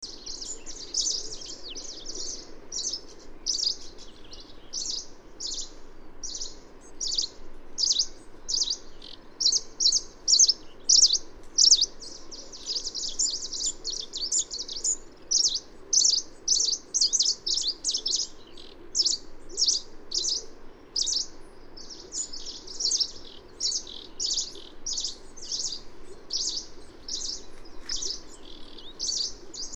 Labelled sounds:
Green Warbler (Phylloscopus nitidus)
- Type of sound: call
- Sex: male
- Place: Mtskheta-Mtianeti, Georgia
- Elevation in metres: 2200
- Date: 2009-05-29 10:00